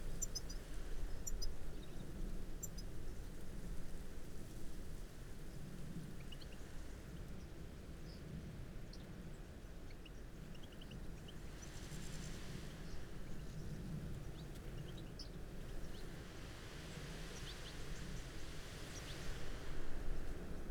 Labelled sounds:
European Goldfinch (Carduelis carduelis)
- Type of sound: call, flight call
- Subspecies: carduelis
- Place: Ryedale District, North Yorkshire, England, United Kingdom
- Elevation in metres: 90
- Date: 2020-09-08 08:14